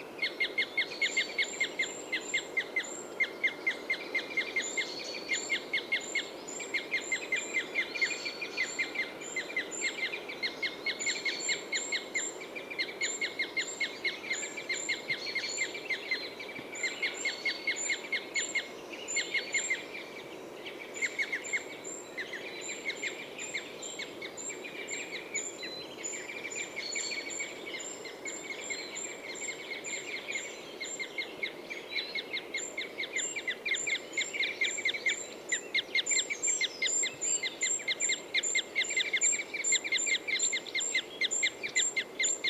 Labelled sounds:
Red Crossbill (Loxia curvirostra)
- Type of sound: call